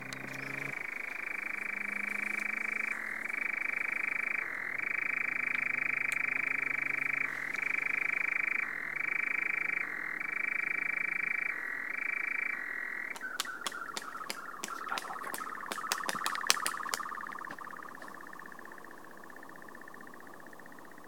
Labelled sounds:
European Nightjar (Caprimulgus europaeus)
- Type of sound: song
- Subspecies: europaeus
- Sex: male
- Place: Broadland Country Park (near Horsford), Norfolk, England, United Kingdom
- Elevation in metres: 40
- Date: 2022-06-15 21:50
- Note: Male singing from perch in pine tree at edge of large clearing; a second male (that had been singing) flies in across the clearing and the singing bird that was perched flies at the other, both giving wing-claps